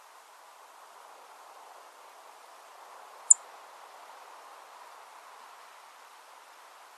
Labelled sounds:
Song Thrush (Turdus philomelos)
- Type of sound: nocturnal flight call
- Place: Arrondissement de Bayonne (near Urrugne), Pyrénées-Atlantiques, Nouvelle-Aquitaine, France
- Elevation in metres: 20
- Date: 2022-03-28 02:00